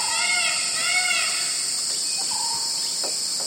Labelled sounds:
Indian Peafowl (Pavo cristatus)
- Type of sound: call
- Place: Pench NP, Madhya Pradesh, India
- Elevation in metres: 460
- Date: 2011-05-25 07:15